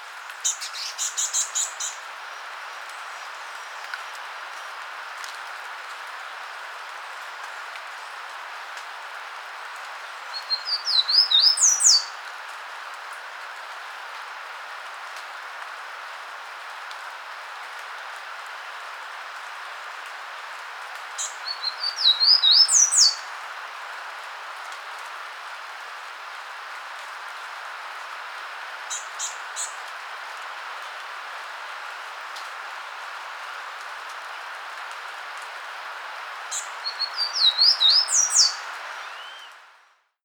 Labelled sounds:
Golden-crowned Warbler (Basileuterus culicivorus)
- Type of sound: song